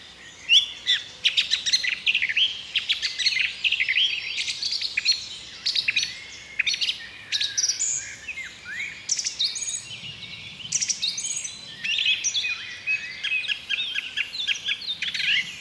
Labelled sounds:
Song Thrush (Turdus philomelos)
- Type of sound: song